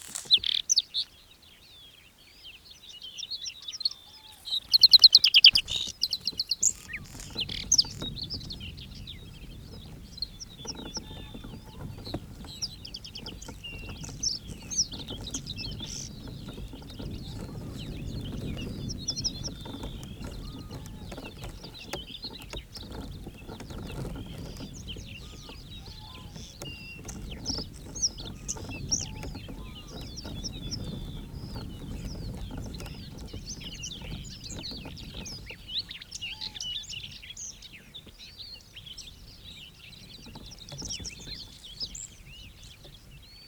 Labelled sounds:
Bluethroat (Luscinia svecica)
- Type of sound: song